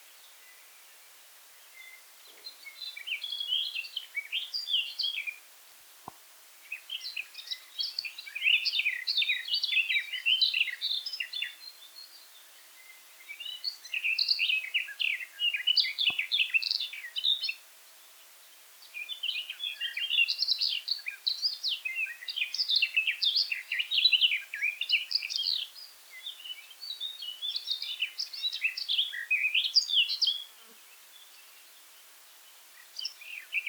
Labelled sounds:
Garden Warbler (Sylvia borin)
- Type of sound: song